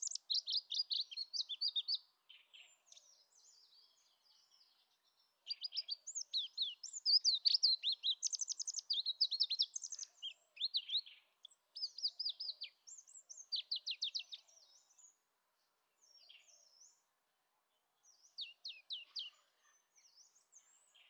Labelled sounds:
Yellow-browed Warbler (Phylloscopus inornatus)
- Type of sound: song